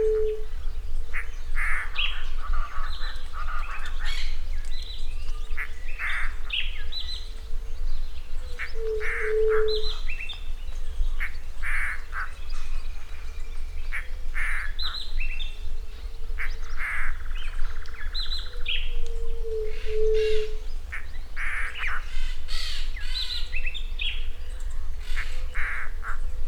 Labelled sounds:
Mato Grosso Antbird (Cercomacra melanaria)
- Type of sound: song